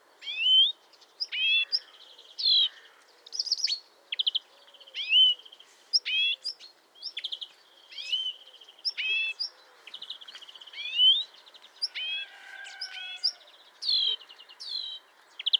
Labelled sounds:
European Greenfinch (Chloris chloris)
- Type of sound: call, song
- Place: Les Bréviaires, Yvelines, Île-de-France, France
- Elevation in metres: 170
- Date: 2019-08-03 06:30